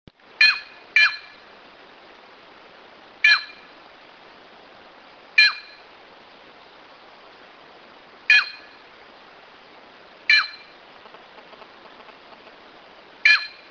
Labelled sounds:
White-naped Jay (Cyanocorax cyanopogon)
- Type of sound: song
- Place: 1Brasília National Park, Brasília/DF., Brazil
- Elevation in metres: 1084
- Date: 2011-07-07 09:29
- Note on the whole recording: Gallery forest, Milho Cozido Stream. After playback